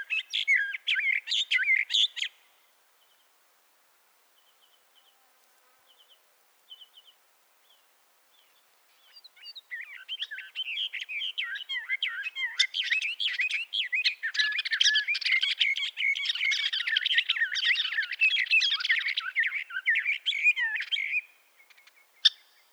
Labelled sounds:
Bendire's Thrasher (Toxostoma bendirei)
- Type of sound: song